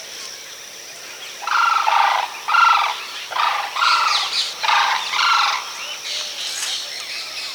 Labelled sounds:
Sarus Crane (Antigone antigone)
- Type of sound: flight call
- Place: Ghasaula, Bharatpur, Rajasthan, India
- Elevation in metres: 180
- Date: 1986-02-15 17:45
- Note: Two flying over at Eastern Boundary